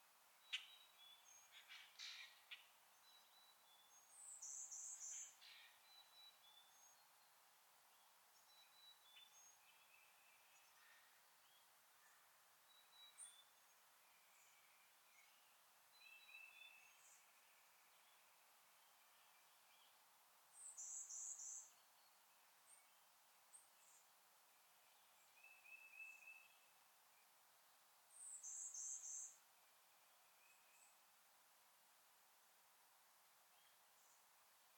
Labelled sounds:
Golden-winged Warbler (Vermivora chrysoptera)
- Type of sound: song